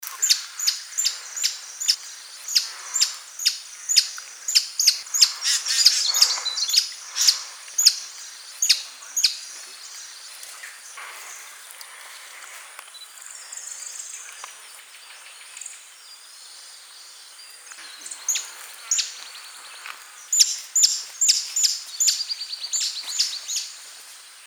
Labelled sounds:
Bernier's Vanga (Oriolia bernieri)
- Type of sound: call
- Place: Masoala National Park, Madagascar
- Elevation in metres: 20
- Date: 2012-10-29